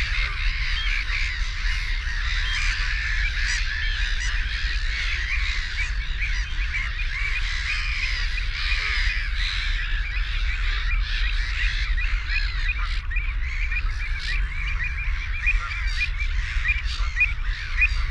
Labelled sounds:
Black-headed Gull (Chroicocephalus ridibundus)
- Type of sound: call